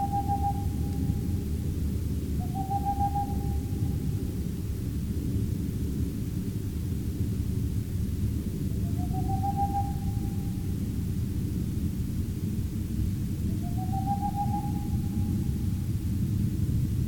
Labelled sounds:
Boreal Owl (Aegolius funereus)
- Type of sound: song